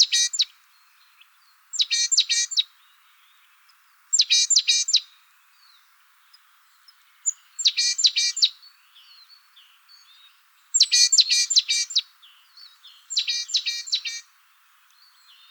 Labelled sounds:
Great Tit (Parus major)
- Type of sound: call